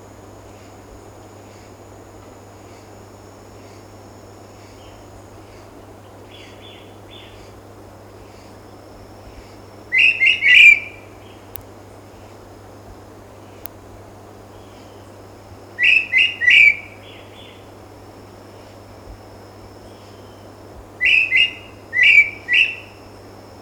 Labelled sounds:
Brown Tinamou (Crypturellus obsoletus)
- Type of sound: call